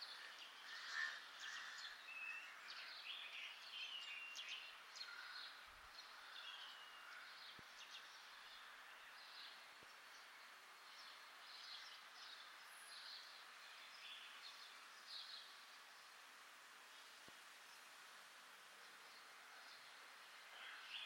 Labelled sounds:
Yellow-billed Kite (Milvus aegyptius)
- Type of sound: call